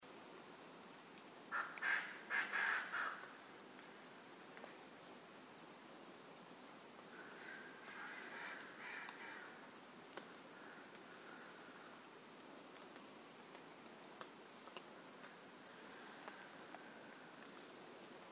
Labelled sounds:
Koklass Pheasant (Pucrasia macrolopha)
- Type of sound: song
- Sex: male
- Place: Chordwari, Great Himalayan National park Himachal Pradesh, India
- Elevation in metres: 3800
- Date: 2012-09-12 06:30
- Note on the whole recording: Early morning there were at least four males in the surrounding region answering each other. After about 10 minutes they all stopped. It was a foggy morning. Never heard their call after that